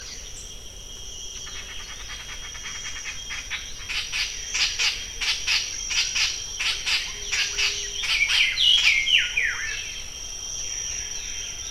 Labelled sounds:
Band-backed Wren (Campylorhynchus zonatus)
- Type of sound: song
- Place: Vega del Sol area, Oaxaca, Mexico
- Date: 2003-04-17 08:00
- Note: ID certainty 100%. (Archiv. tape 169 side A track 3 seq. A)